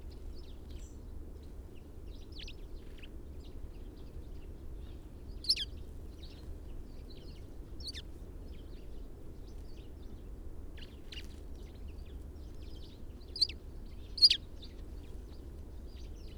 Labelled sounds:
Eurasian Tree Sparrow (Passer montanus)